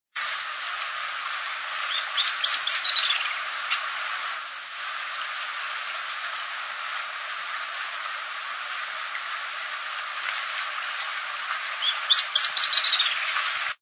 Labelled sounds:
Line-cheeked Spinetail (Cranioleuca antisiensis)
- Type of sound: song
- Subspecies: baroni
- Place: Laguna Llanganuco, Parque Nacional Huascarán, Ancash, Peru
- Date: 2006-09-30